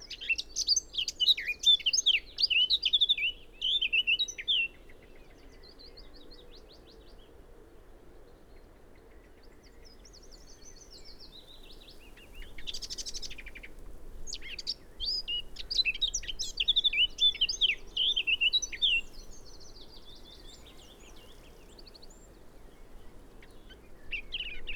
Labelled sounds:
Eurasian Blackcap (Sylvia atricapilla)
- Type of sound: song